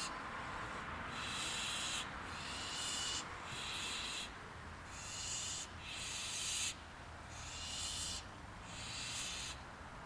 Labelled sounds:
Western Barn Owl (Tyto alba)